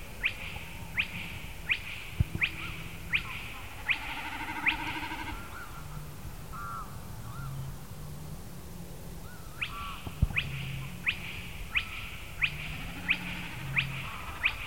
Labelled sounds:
Spotted Crake (Porzana porzana)
- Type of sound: song